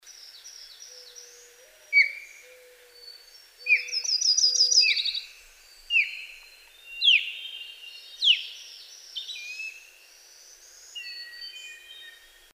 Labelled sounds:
Western Osprey (Pandion haliaetus)
- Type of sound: call
- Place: Searsport, ME, United States
- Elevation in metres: 10
- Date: 2013-07-15 07:00